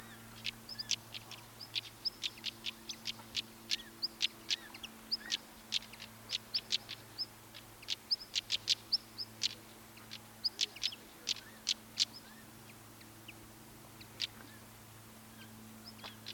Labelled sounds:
European Stonechat (Saxicola rubicola)
- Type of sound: alarm call, call, song
- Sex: male
- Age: adult
- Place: Arrondissement de Calvi (near Lumio), Haute-Corse, Corse, France
- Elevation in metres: 10
- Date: 2022-10-04 16:00